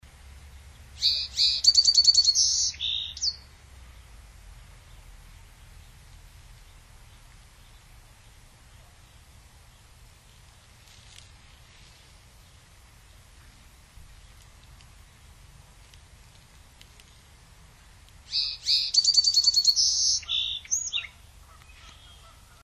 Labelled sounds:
Song Sparrow (Melospiza melodia)
- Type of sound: song
- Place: Swan Lake, Victoria, Vancouver Island, BC, Canada
- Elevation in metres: 60
- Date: 2011-02-20 08:30